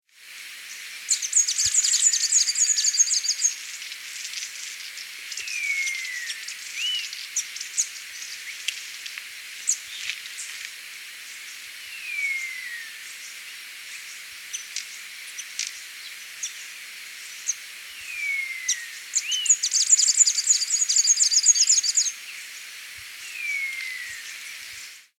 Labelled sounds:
Scrub Tanager (Stilpnia vitriolina)
- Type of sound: song
- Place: Juntas, Tolima, Colombia
- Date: 2010-01-04 07:30